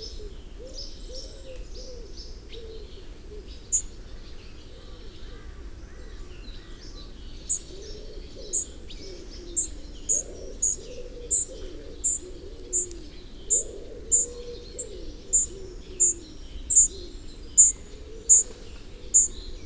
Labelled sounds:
Spotted Flycatcher (Muscicapa striata)
- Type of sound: call